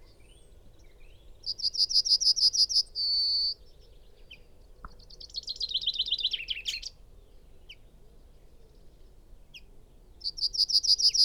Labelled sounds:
Yellowhammer (Emberiza citrinella)
- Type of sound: song